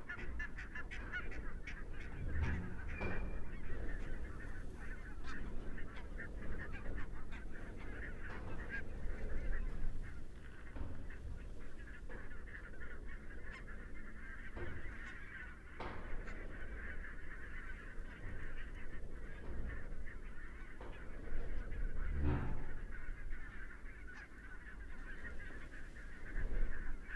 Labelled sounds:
Barnacle Goose (Branta leucopsis)